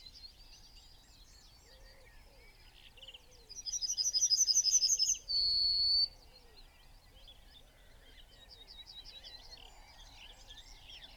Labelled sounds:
Yellowhammer (Emberiza citrinella)
- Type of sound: song